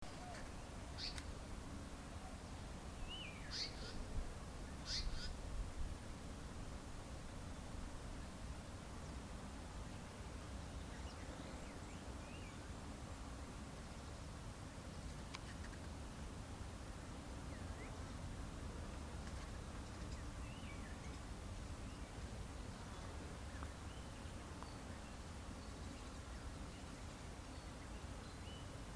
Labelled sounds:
African Paradise Flycatcher (Terpsiphone viridis)
- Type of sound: call
- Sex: male
- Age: adult
- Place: Tanomah, Tanomah, Aseer Province, Saudi Arabia
- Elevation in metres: 2300
- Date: 2020-07-09 17:00